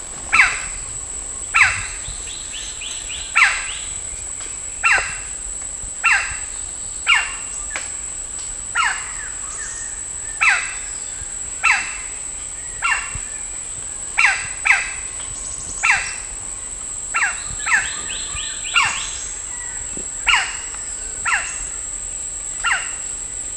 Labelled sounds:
White-bellied Woodpecker (Dryocopus javensis)
- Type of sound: call
- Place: Beaufort, Bahagian Pedalaman, Sabah, Malaysia
- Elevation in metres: 20
- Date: 2018-09-08 10:30